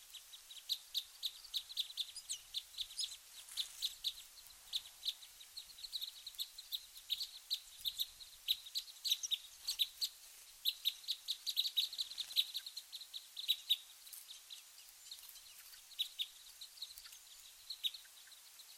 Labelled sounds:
Red Crossbill (Loxia curvirostra)